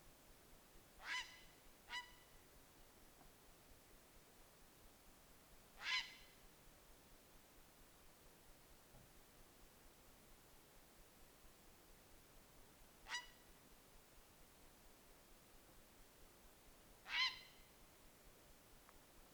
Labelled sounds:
Grey Heron (Ardea cinerea)
- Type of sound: nocturnal flight call